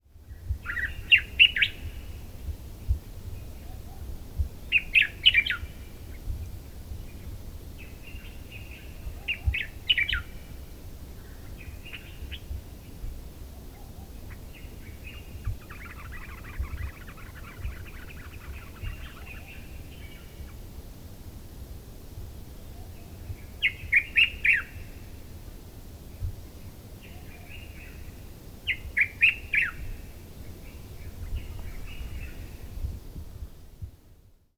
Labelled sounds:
White-spectacled Bulbul (Pycnonotus xanthopygos)
- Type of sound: call, song
- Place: Wadi Shis, Oman
- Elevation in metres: 320
- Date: 2022-02-14 06:30
- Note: Bird calling in tree above tent at dawn; not seen. Same bird as featured in XC715273